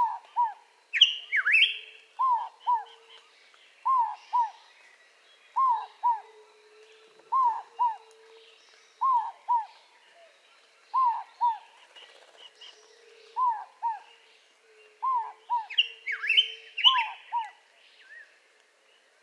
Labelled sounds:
Inca Dove (Columbina inca)
- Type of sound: song